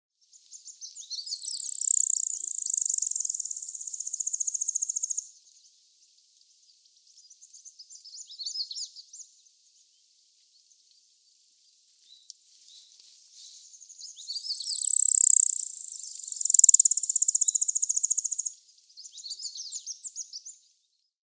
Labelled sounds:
Buff-barred Warbler (Phylloscopus pulcher)
- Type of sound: song
- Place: Sela pass area, Arrunachal Pradesh, India
- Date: 2018-04-04 06:30